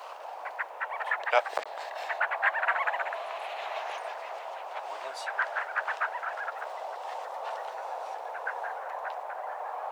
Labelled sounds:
Crowned Sandgrouse (Pterocles coronatus)
- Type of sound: flight call
- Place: Bou Moussi, Tata Province, Souss-Massa, Morocco
- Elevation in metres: 500
- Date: 2024-03-06 11:00
- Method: in the hand